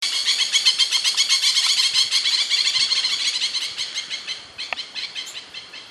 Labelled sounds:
Maroon-bellied Parakeet (Pyrrhura frontalis)
- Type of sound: alarm call, flight call
- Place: Palma Sola, Santa Catarina, Brazil
- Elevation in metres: 850
- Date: 2013-06-12 10:30